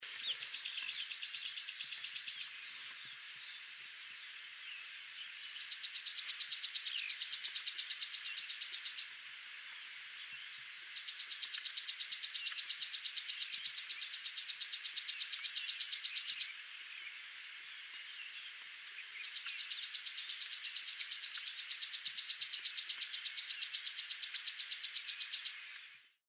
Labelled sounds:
Karoo Prinia (Prinia maculosa)